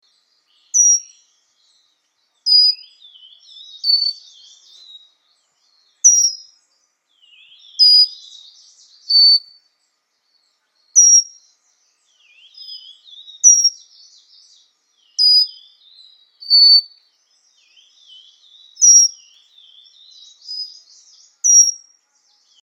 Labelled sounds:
Pygmy Cupwing (Pnoepyga pusilla)
- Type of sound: song
- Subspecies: pusilla
- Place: Doi Inthanon National Park, Thailand
- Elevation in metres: 2600
- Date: 2012-03-25